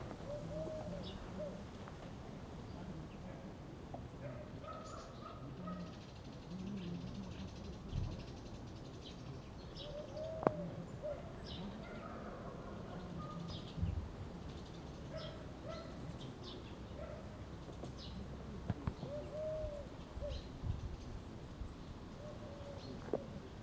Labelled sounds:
Eurasian Collared Dove (Streptopelia decaocto)
- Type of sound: call
- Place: Veselyanka, Zaporiz'kyi district, Zaporizhia Oblast, Ukraine
- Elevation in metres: 40
- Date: 2023-10-22 11:00